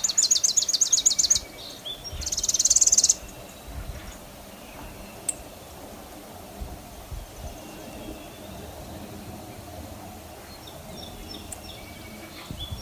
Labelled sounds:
Chipping Sparrow (Spizella passerina)
- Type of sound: song